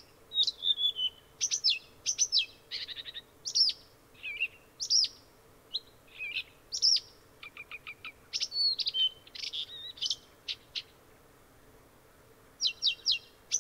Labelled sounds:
Blyth's Reed Warbler (Acrocephalus dumetorum)